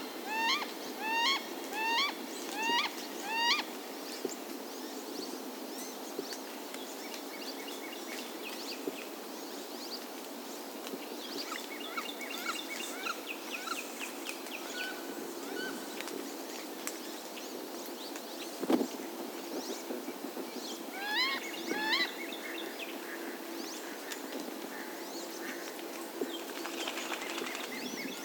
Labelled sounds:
Wood Duck (Aix sponsa)